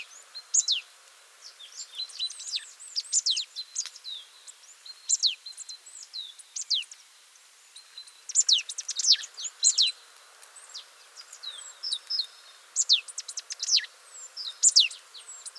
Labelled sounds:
Marsh Tit (Poecile palustris)